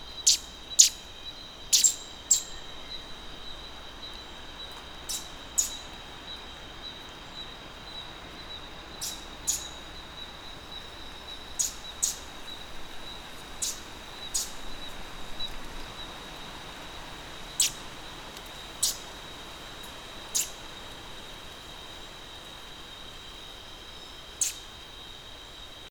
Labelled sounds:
Wedge-billed Woodcreeper (Glyphorynchus spirurus)
- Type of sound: call